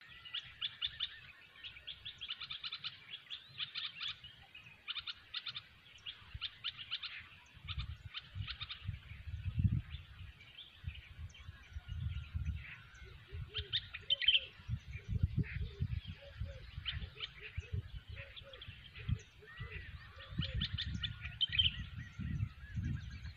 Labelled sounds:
Dodson's Bulbul (Pycnonotus dodsoni)
- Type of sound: call, song
- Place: Mandegee farm, oloitoktok, Kenya
- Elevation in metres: 1500
- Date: 2020-08-31 9:15
- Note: natural vocalisation from an individual feeding on lantana camara fruits